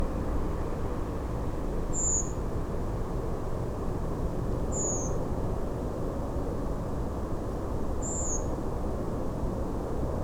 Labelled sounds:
Redwing (Turdus iliacus)
- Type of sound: flight call, nocturnal flight call
- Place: Great Britain (near Winchester), Hampshire, England, United Kingdom
- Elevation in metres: 40
- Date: 2020-10-12 05:11